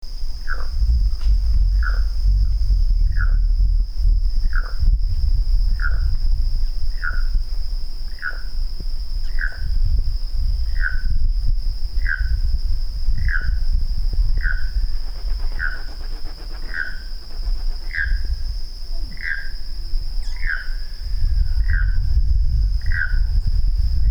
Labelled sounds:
Choco Toucan (Ramphastos brevis)
- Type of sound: song
- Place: Distrito Metropolitano de Quito, Pichincha, Parroquia Nanegalito, Nueva Granada, Hacienda Los Yumbos, Ecuador
- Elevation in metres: 1600
- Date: 2021-10-17 16:10